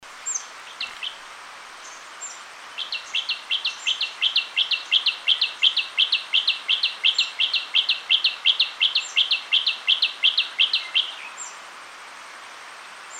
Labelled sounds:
Grey Apalis (Apalis cinerea)
- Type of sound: song
- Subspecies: cinerea
- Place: Kirinyaga County, Kenya
- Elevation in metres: 2100
- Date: 2018-11-13 15:18